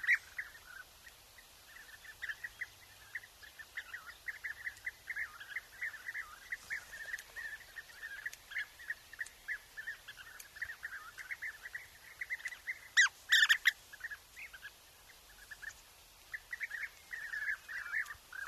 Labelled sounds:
European Bee-eater (Merops apiaster)